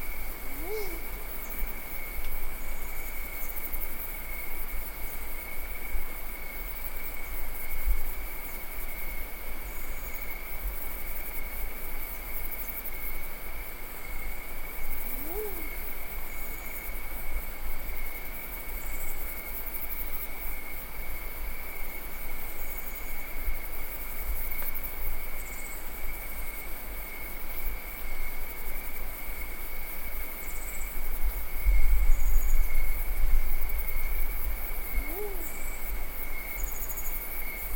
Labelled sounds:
African Wood Owl (Strix woodfordii)
- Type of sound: call